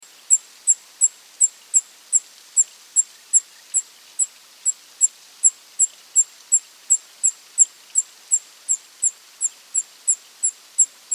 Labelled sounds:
Masked Mountain Tanager (Tephrophilus wetmorei)
- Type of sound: song?
- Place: Cerro Toledo, Podocarpus NP, Loja, Ecuador
- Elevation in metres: 3100
- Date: 2018-03-29